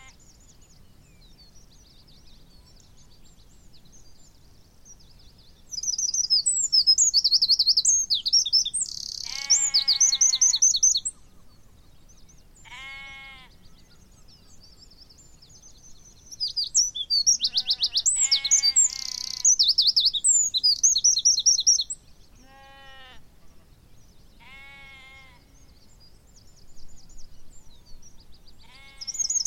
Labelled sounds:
Eurasian Wren (Troglodytes troglodytes)
- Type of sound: song